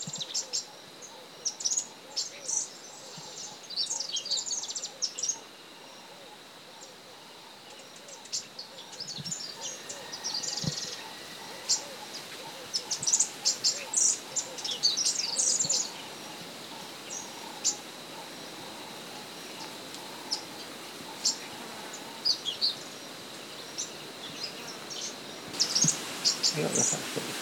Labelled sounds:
White-tailed Blue Flycatcher (Elminia albicauda)
- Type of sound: call, song
- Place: Dzalanyama Forest Reserve, Filimoni, Lilongwe, Central Region, Malawi
- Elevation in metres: 1300
- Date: 2015-08-15 12:00
- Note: Location approximate, I can't remember and can't find my notes about where we were exactly. Recording amplified but not filtered